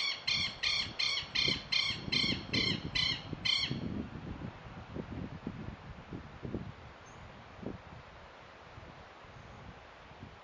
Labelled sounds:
Southern Lapwing (Vanellus chilensis)